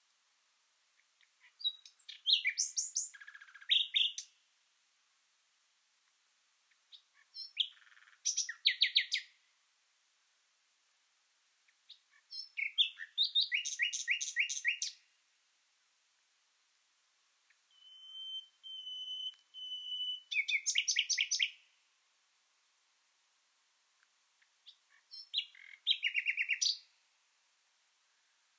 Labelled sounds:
Common Nightingale (Luscinia megarhynchos)
- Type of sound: song